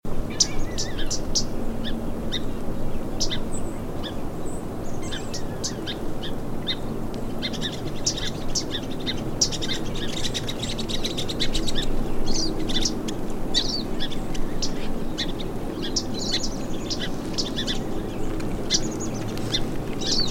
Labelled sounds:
Common Yellowthroat (Geothlypis trichas)